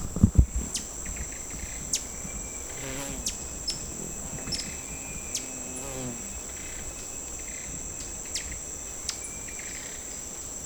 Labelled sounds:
Gould's Jewelfront (Heliodoxa aurescens)
- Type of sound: flight call
- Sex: male
- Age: adult
- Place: Valley in Cordillera Escalera, San Martin, Peru
- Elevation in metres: 750
- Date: 2022-11-07 11:00